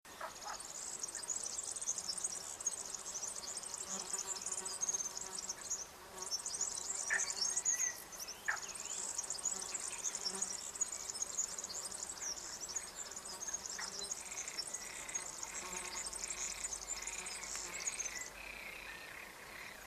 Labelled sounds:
European Serin (Serinus serinus)
- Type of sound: song
- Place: Sezelhe, Montalegre, Vila Real, Portugal
- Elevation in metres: 1000
- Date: 2018-07-07 13:36